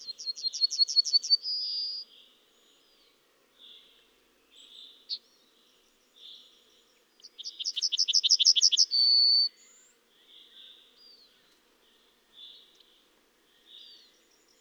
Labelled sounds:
Yellowhammer (Emberiza citrinella)
- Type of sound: song